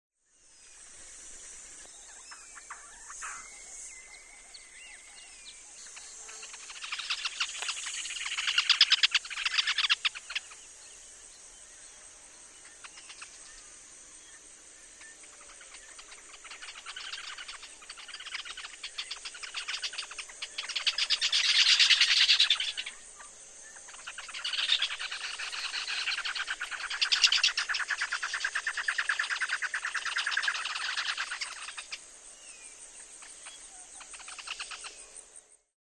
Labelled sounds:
Brown Babbler (Turdoides plebejus)
- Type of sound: call
- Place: North gate area Murchison falls NP, Uganda
- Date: 2022-06-15 17:30